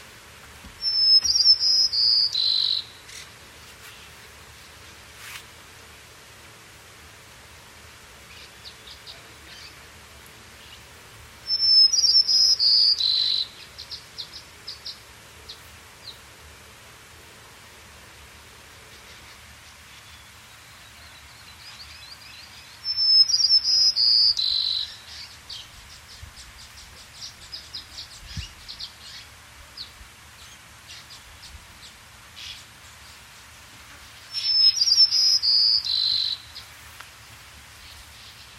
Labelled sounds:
White-crowned Sparrow (Zonotrichia leucophrys)
- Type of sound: song
- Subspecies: gambelii
- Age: adult
- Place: Gates of the Arctic Visitor Center, Bettles, Alaska, United States
- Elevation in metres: 190
- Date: 2022-06-27 07:28
- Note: This individual was singing from a small grove of trees adjacent to the Gates of the Arctic Visitors Center. To improve audio quality, I applied a highpass above 1250 Hz and amplified the record by +22 dBU